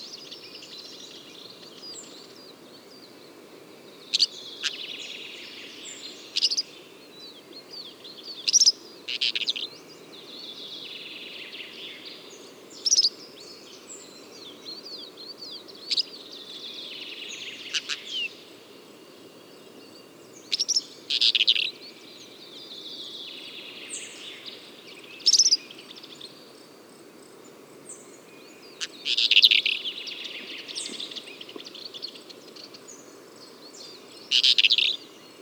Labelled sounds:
Eastern Black-eared Wheatear (Oenanthe melanoleuca)